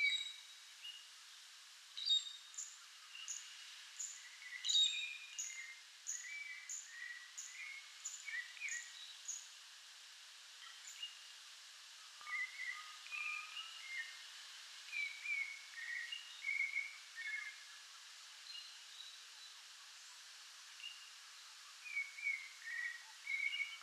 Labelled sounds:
Hauxwell's Thrush (Turdus hauxwelli)
- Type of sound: song